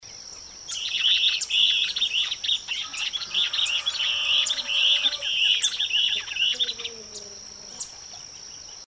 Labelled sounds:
Yellow-bellied Elaenia (Elaenia flavogaster)
- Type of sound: call
- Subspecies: flavogaster
- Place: Granja Villa Luz / Guadalupe, Huila, Colombia
- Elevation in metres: 900
- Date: 2021-03-20 08:30